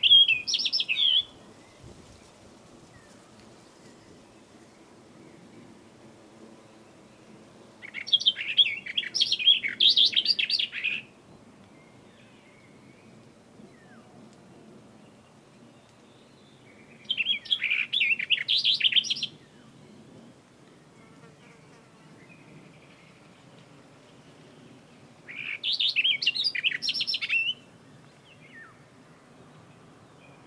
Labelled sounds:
Barred Warbler (Curruca nisoria)
- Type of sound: song